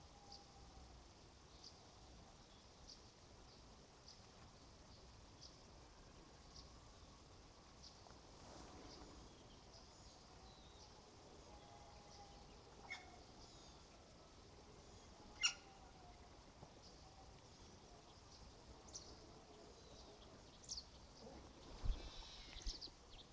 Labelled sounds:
Greater Yellownape (Chrysophlegma flavinucha)
- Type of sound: call
- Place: Shyamkhet, India
- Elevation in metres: 1800
- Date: 2016-12-06 07:17